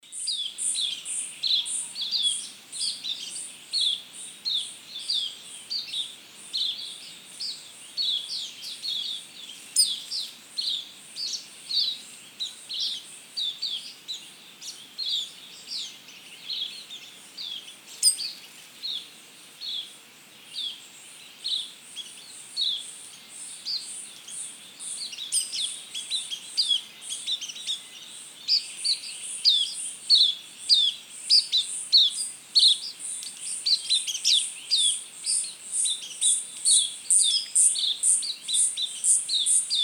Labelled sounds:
Cape White-eye (Zosterops virens)
- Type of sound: call, song
- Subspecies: virens
- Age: adult
- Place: Kirstenbosch Botanical Garden, Cape Town, Western Cape, South Africa
- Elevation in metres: 130
- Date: 2019-10-17 10:42